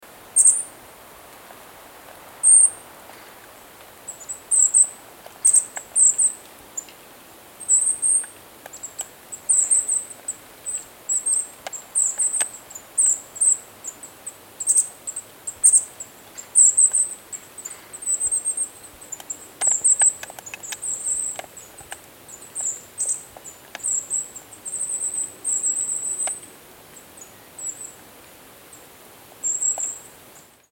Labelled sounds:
Golden-crowned Kinglet (Regulus satrapa)
- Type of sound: call
- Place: Sherburne NWR, Sherburne, Minnesota, United States
- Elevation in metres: 300
- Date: 2012-01-14 07:20